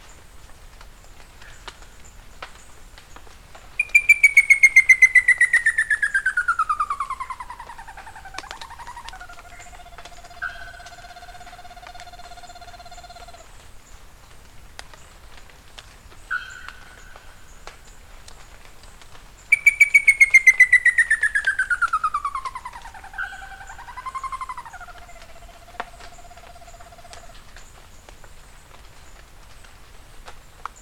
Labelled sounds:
Slaty Bristlefront (Merulaxis ater)
- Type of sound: song